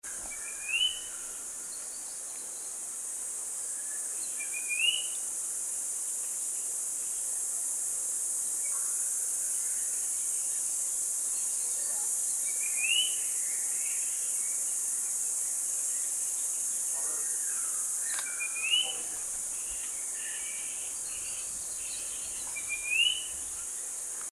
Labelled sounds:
Red-tailed Vanga (Calicalicus madagascariensis)
- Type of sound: call, song
- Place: Andasibe, Perinet, Toamasina, Madagascar
- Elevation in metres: 950
- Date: 2013-11-07 10:00